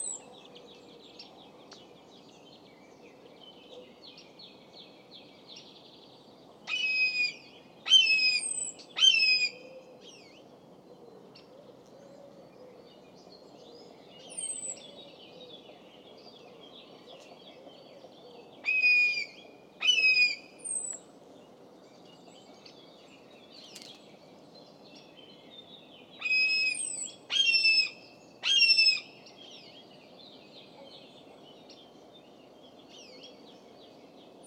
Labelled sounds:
Common Buzzard (Buteo buteo)